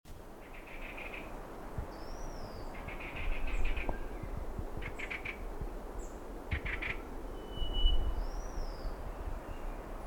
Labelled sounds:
Chestnut-breasted Wren (Cyphorhinus thoracicus)
- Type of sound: song,call
- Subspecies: thoracicus
- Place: Parque Regional Ucumarí, Colombia
- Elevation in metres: 2250
- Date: 2001-07-17